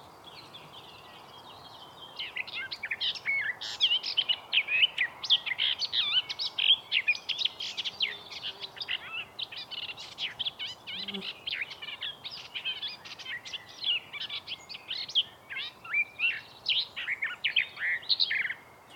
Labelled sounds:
Garden Warbler (Sylvia borin)
- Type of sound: song